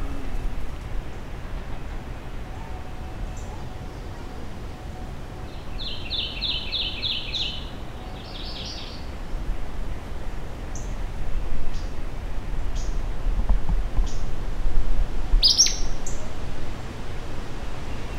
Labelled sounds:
Acadian Flycatcher (Empidonax virescens)
- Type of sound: song